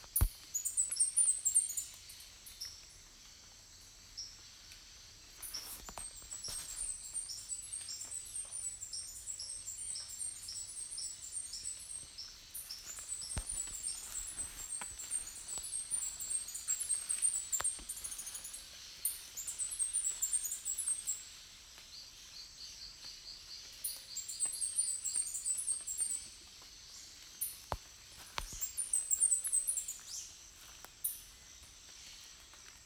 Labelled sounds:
Orange-billed Sparrow (Arremon aurantiirostris)
- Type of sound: call
- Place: Barrigones, Provincia de Puntarenas, Costa Rica
- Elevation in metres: 40
- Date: 2023-04-06 07:30